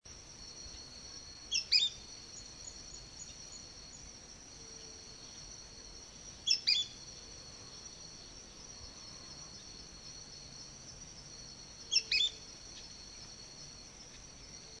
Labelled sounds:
Sooty-fronted Spinetail (Synallaxis frontalis)
- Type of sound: song
- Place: Reserva otamendi, Campana, Buenos Aires, Argentina
- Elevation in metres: 20
- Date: 1998-05-02 10:00